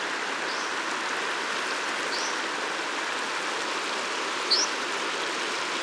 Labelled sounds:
Brown Dipper (Cinclus pallasii)
- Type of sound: call
- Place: Qijiawan River, Taiwan
- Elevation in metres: 1900
- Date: 2020-01-20 16:00